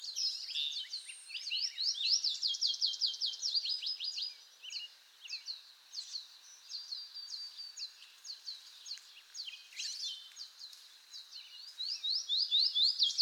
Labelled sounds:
Cinnamon-rumped Seedeater (Sporophila torqueola)
- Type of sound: song
- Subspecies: torqueola
- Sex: male
- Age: adult
- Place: Parque Estatal Sierra Morelos, Toluca de Lerdo, Toluca, Estado de México, Mexico
- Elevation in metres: 2700
- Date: 2022-07-12 08:33